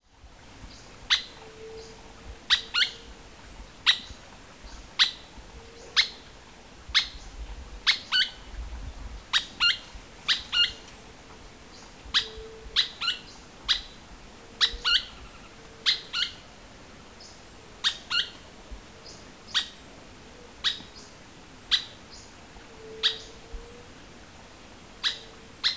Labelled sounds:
White-eyed Foliage-gleaner (Automolus leucophthalmus)
- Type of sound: call
- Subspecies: sulphurascens
- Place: Serra dos Cocais, Valinhos, São Paulo, Brazil
- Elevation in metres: 800
- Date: 2020-06-17 09:30